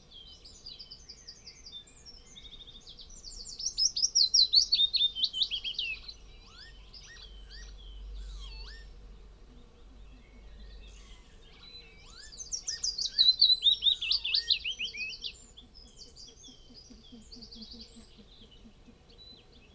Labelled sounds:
Willow Warbler (Phylloscopus trochilus)
- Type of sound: song